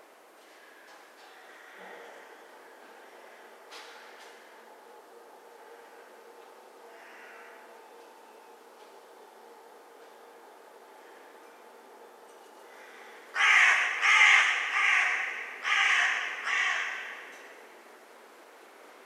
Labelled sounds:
Hooded Crow (Corvus cornix)